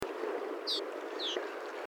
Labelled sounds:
Common Reed Bunting (Emberiza schoeniclus)
- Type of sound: call
- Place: Ameland, Netherlands
- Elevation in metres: 0
- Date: 2010-10-09 08:57
- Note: best I have, strong wind